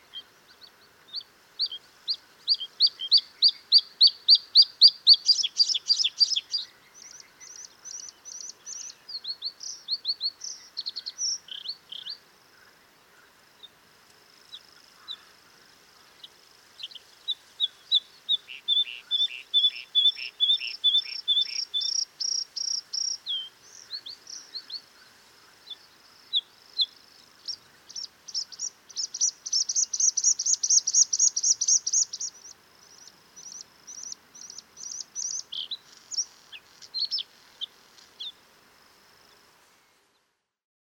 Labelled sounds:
Bluethroat (Luscinia svecica)
- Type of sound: song